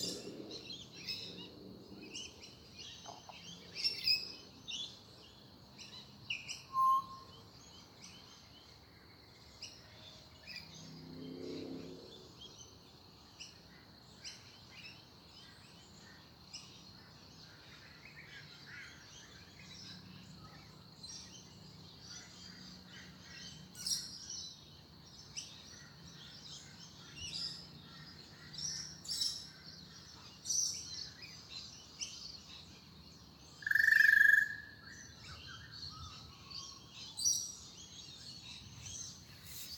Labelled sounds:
Pied Butcherbird (Cracticus nigrogularis)
- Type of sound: song